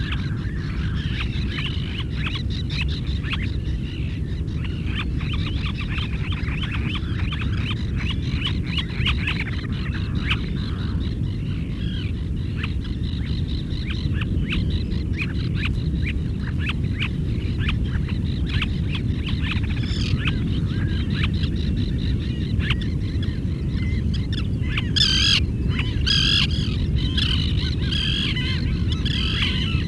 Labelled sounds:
Semipalmated Plover (Charadrius semipalmatus)
- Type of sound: call